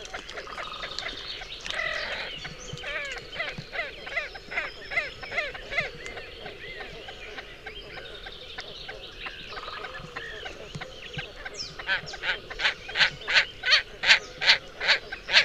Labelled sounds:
Great Crested Grebe (Podiceps cristatus)
- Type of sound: song